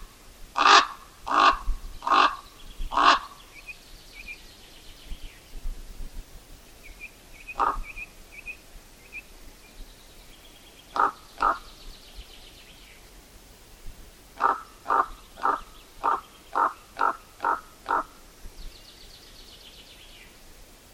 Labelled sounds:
Northern Raven (Corvus corax)
- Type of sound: call